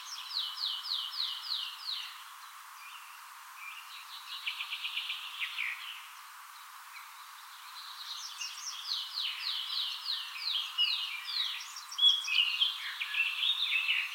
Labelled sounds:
Song Thrush (Turdus philomelos)
- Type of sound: song